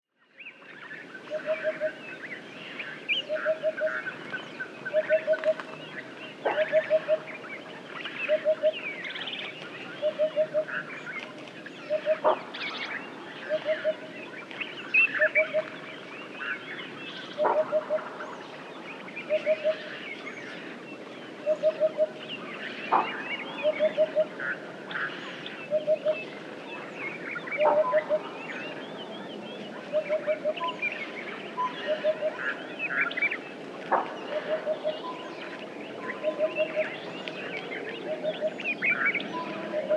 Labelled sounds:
African Hoopoe (Upupa africana)
- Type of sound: song
- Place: Makhado Local Municipality (near Louis Trichardt), Vhembe District Municipality, Limpopo, South Africa
- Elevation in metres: 1100
- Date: 2023-09-12 08:00